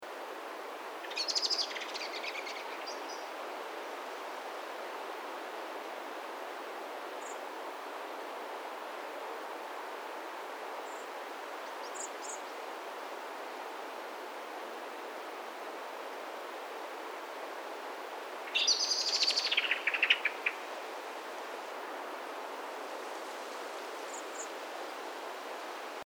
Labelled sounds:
Common Blackbird (Turdus merula)
- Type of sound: alarm call, call, flight call
- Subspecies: merula
- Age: adult
- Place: Mortel, Mook en Middelaar, Limburg, Netherlands
- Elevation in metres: 20
- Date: 2020-09-18 06:44